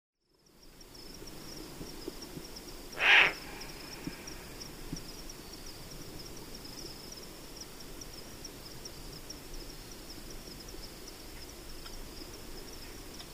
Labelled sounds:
Pharaoh Eagle-Owl (Bubo ascalaphus)
- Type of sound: call
- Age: juvenile
- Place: Birkat Al Mouz, Ad Dakhiliyah Governorate, Oman
- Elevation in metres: 700
- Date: 2023-01-19 20:00
- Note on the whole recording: Presumably begging calls of the female at the start of the nesting season (period of copulation and nest site selection) (input from Magnus Robb)